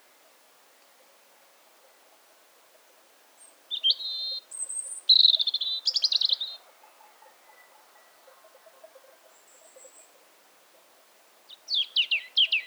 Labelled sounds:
European Robin (Erithacus rubecula)
- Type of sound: song